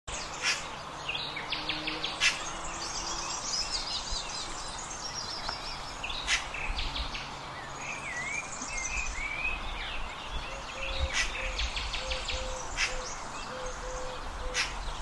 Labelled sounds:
Eurasian Magpie (Pica pica)
- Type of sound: call
- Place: parque del alamillo, sevilla, andalucía, Spain
- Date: 2015-05-13
- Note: Este gran parque periurbano contiene principalmente vegetación autóptona de muchas variedades y además se ha aprovechado la cercanía del río para hacer dos lagunas permanentes. Fruto de todo ésto contiene una gran diversidad de fauna